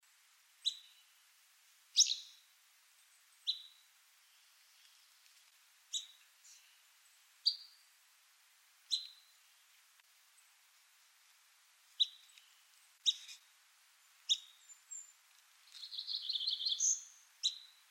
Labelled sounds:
Hammond's Flycatcher (Empidonax hammondii)
- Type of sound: call, song
- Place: Tuolumne Grove, Yosemite National Park, Tuolumne, California, United States
- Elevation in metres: 1800
- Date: 1998-06-21 17:30
- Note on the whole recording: mostly calls, one song phrase